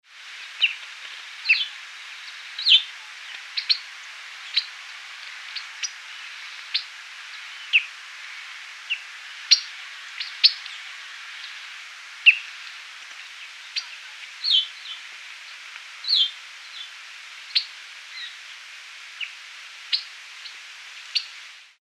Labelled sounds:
Variable Oriole (Icterus pyrrhopterus)
- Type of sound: song
- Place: Reserva Costanera Sur, Buenos Aires, Argentina